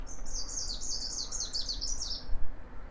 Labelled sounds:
Greenish Warbler (Phylloscopus trochiloides)
- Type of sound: song
- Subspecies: viridanus
- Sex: male
- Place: Christiansø, Ertholmene, Capital Region of Denmark, Denmark
- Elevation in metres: 10
- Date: 2020-06-01 07:22
- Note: Filter: Noise redution A total of 3 males made territory with singing and hunting for each other. Probably 1-3 breeding pairs